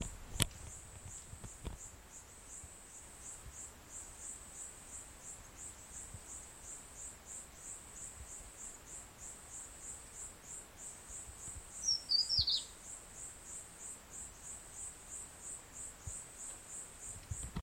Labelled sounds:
Chestnut-headed Tesia (Cettia castaneocoronata)
- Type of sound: song
- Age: adult
- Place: Hill Cart Road, Darjeeling, West Bengal, India
- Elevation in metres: 2200
- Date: 2020-10-12 10:30